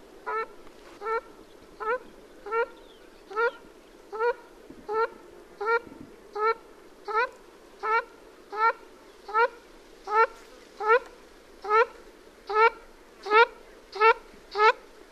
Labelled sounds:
Ruddy Shelduck (Tadorna ferruginea)
- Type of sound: call